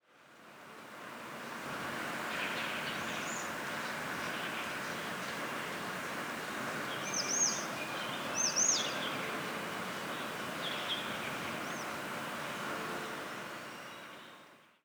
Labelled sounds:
Grey-chinned Minivet (Pericrocotus solaris)
- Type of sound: call, flight call
- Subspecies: griseogularis
- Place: Tianlin Community, Shanghai, China
- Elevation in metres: 10
- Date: 2022-12-12 08:56
- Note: unattended recording, urban habitat most likely ID, same individual as in XC768209 recorded synchronously from different recorder position, uncommon winter vagrant in Shanghai